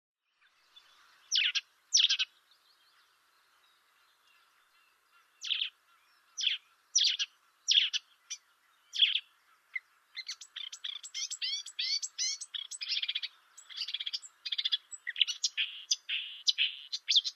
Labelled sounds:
Marsh Warbler (Acrocephalus palustris)
- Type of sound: song
- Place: Moerbeke, Oost-Vlaanderen, Belgium
- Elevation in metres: 10
- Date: 2021-06-09 08:00